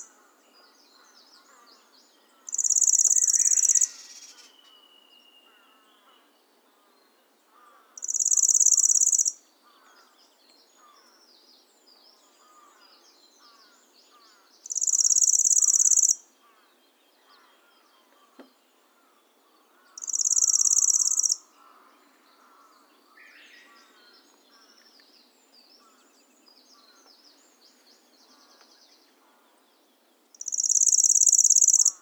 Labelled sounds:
Lanceolated Warbler (Locustella lanceolata)
- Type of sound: song